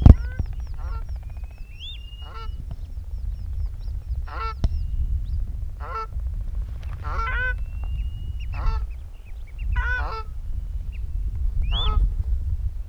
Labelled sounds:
South African Shelduck (Tadorna cana)
- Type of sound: flight call